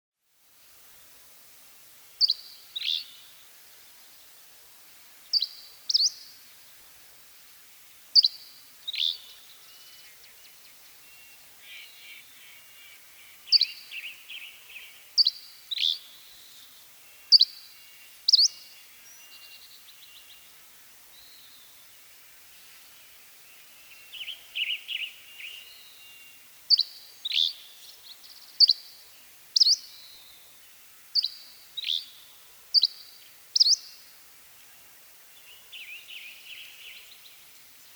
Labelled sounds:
American Dusky Flycatcher (Empidonax oberholseri)
- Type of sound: song
- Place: Ellis Rd, Amador County, California, United States
- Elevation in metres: 1900
- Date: 2022-05-19 10:12